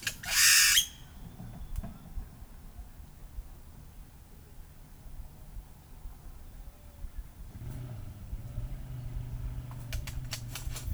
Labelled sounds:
Great-tailed Grackle (Quiscalus mexicanus)